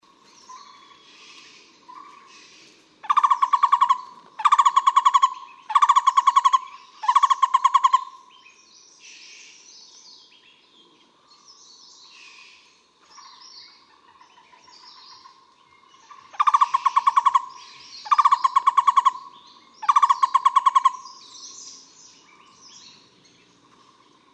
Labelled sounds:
Chinese Barbet (Psilopogon faber)
- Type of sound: song
- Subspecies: faber
- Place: Jianfengling Nature Reserve, Hainan Island, China
- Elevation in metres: 995
- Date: 2012-01-08 12:00
- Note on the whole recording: The songs of sini & faber differ quite markedly in that individual strophes contain slightly more notes (typically 13 or 14 [n = 6] in sini as opposed to typically 10 in faber); these notes are slightly lower pitched & delivered more slowly in sini & each strophe is significantly longer. The effect is that the song of faber is frenetic & hurried, that of sini slower & more relaxed